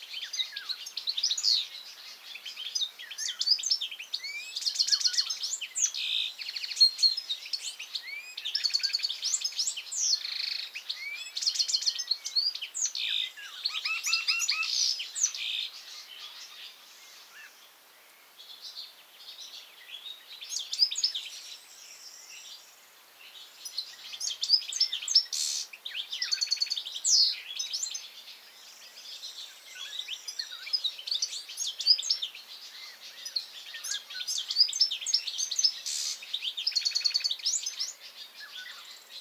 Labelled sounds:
European Goldfinch (Carduelis carduelis)
- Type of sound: song